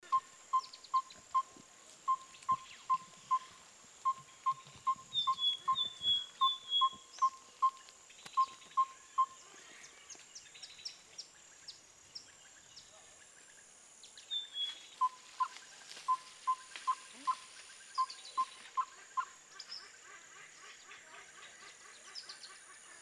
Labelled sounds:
Yellow-rumped Tinkerbird (Pogoniulus bilineatus)
- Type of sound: call
- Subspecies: leucolaimus
- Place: Lagoon Ressort, Busoke Peninsula, East Mengo District, Uganda
- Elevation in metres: 1135
- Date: 2010-06-16 16:48
- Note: probably same bird as 62700xc; call at the end slightly overhauled